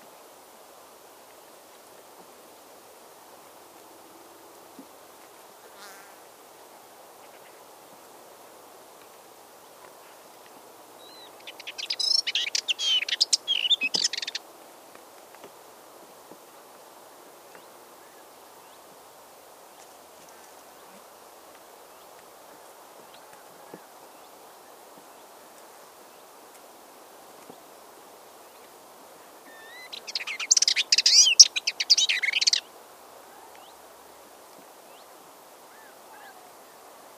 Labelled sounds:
Menetries's Warbler (Curruca mystacea)
- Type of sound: song